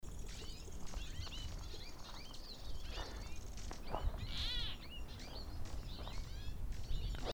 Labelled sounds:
White-tipped Plantcutter (Phytotoma rutila)
- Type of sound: song
- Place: c.1 km al W de Azul Pampa, Ruta 9, Jujuy, Argentina
- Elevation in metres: 3500
- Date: 2012-02-12 13:00